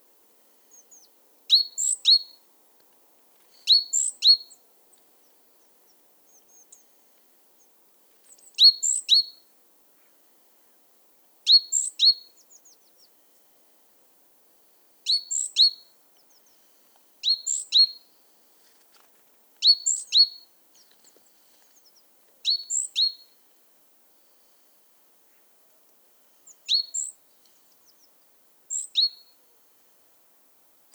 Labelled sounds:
Great Tit (Parus major)
- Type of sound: song